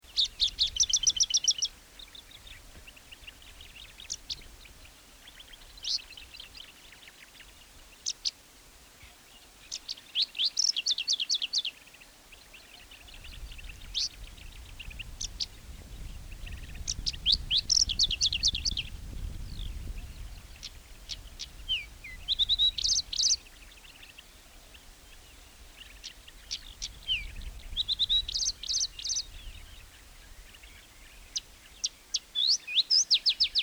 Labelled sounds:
Horsfield's Bush Lark (Mirafra javanica)
- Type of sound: song
- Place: Wat Prohut, Cambodia
- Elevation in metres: 100